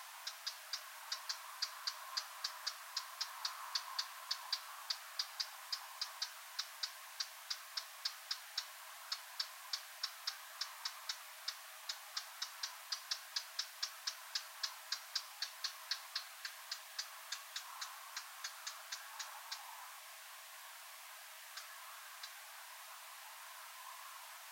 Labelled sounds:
Eurasian Blackcap (Sylvia atricapilla)
- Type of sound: alarm call